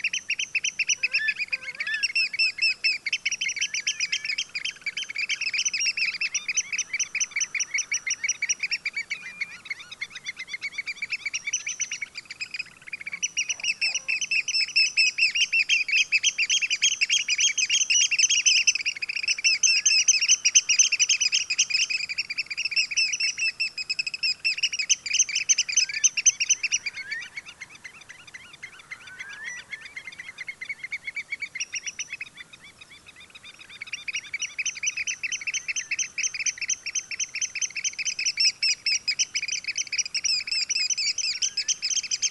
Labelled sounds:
Eurasian Oystercatcher (Haematopus ostralegus)
- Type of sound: flight call